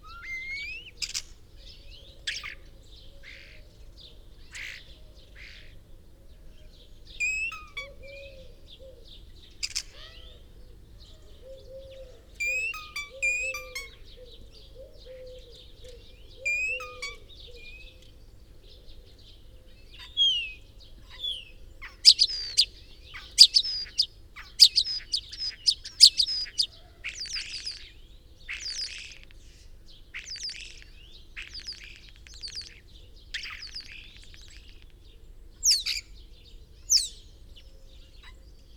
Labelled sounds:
Common Starling (Sturnus vulgaris)